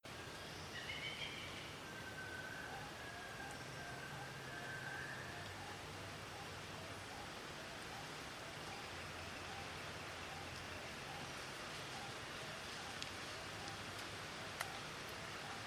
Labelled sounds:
Marbled Wood Quail (Odontophorus gujanensis)
- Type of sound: song
- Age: adult
- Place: Núcleo da VALE - Carajás, Parauapebas-PA, Pará, Brazil
- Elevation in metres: 650
- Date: 2023-09-10 10:59
- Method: in the hand